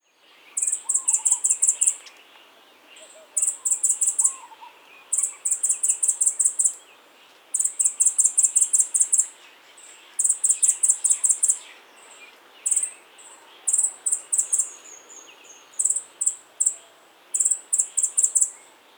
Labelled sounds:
Red Fody (Foudia madagascariensis)
- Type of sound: song
- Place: Etang du Gol, Saint-Louis, Reunion Island, France
- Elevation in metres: 10
- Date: 2017-09-24 09:20